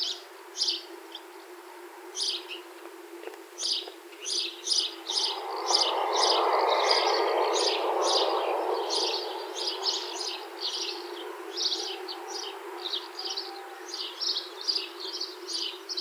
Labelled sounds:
House Sparrow (Passer domesticus)